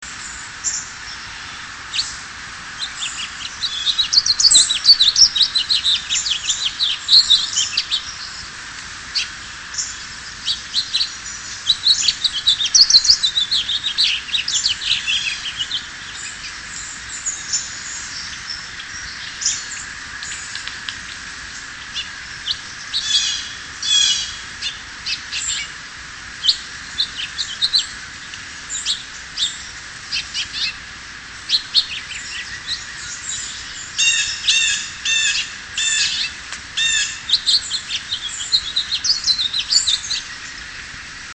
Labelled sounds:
House Finch (Haemorhous mexicanus)
- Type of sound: song
- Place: Greenville, PA, United States
- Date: 2006-05-25 08:15